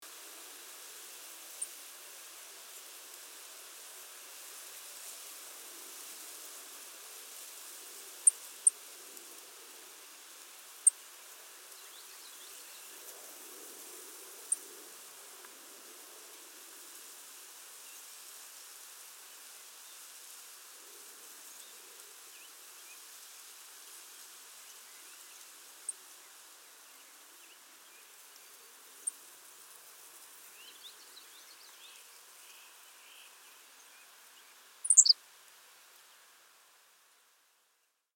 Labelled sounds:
Henslow's Sparrow (Centronyx henslowii)
- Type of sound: call
- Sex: male
- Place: Richardson Nature Center, Hennepin, Minnesota, United States
- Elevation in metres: 260
- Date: 2013-06-02 06:31
- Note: Several soft calls given while hidden in dense new grass growth after fleeing from an exposed perch where it had been singing. Recording ends with a single song strophe